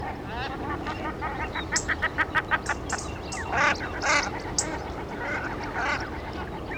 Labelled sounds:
Common Shelduck (Tadorna tadorna)
- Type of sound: call
- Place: Arrondissement d'Arles (near Arles), Bouches-du-Rhone, Provence-Alpes-Côte d'Azur, France
- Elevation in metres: 0
- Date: 2023-04-10 08:30